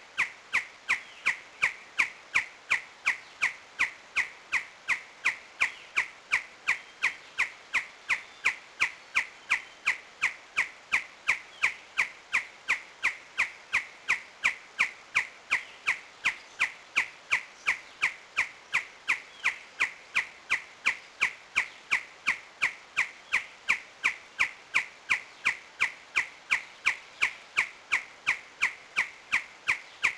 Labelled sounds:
Rufous-vented Tapaculo (Scytalopus femoralis)
- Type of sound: song